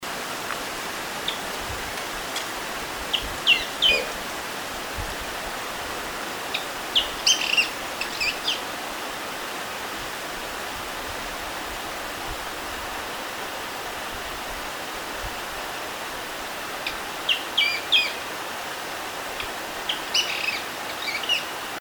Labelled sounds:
Serra do Mar Tyrant-Manakin (Neopelma chrysolophum)
- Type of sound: song
- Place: Itamonte, Itamonte, Minas Gerais, Brazil
- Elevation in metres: 1500
- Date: 2014-09-19 06:50